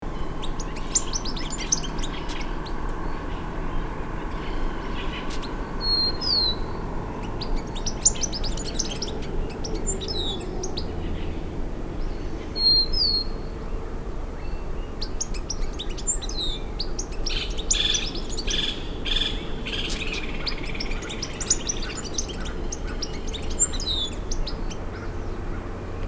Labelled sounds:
Scrub Euphonia (Euphonia affinis)
- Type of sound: song
- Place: Guanacaste, Costa Rica
- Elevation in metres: 10
- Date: 2014-07-28 06:00